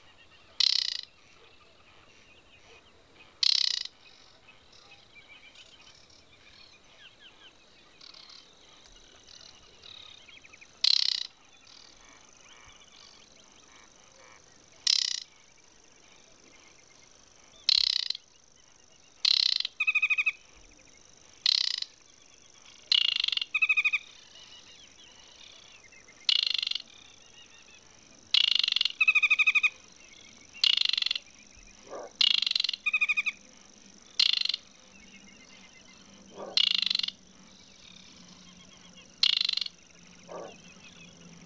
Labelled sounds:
Aquatic Warbler (Acrocephalus paludicola)
- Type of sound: song